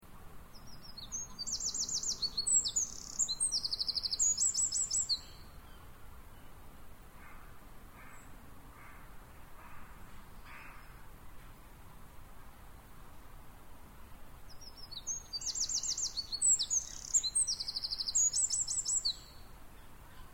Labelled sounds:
Eurasian Wren (Troglodytes troglodytes)
- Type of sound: song
- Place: Cromvliet, Rijswijk, ZH, Netherlands
- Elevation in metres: -3
- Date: 2009-07-04 8:45